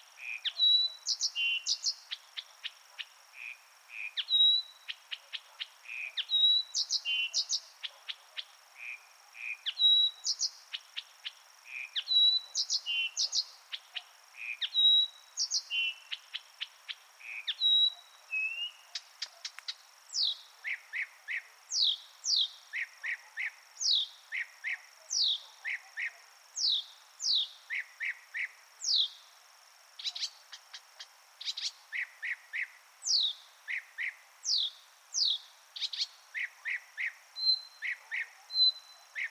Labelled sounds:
Blyth's Reed Warbler (Acrocephalus dumetorum)
- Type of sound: song